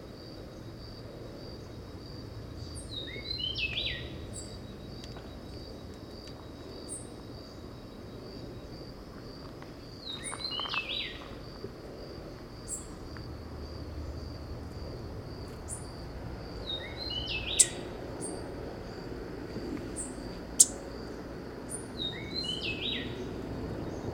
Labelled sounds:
Black-and-white Warbler (Mniotilta varia)
- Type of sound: call